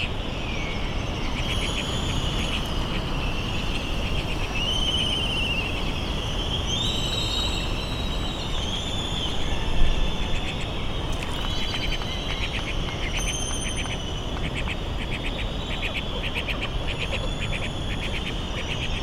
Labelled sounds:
Laysan Duck (Anas laysanensis)
- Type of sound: call